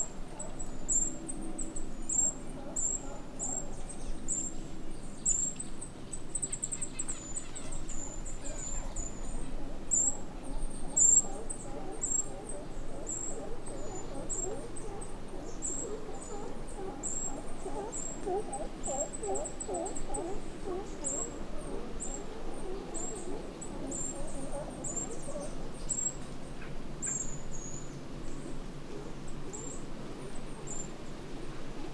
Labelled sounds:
Brown Creeper (Certhia americana)
- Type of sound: call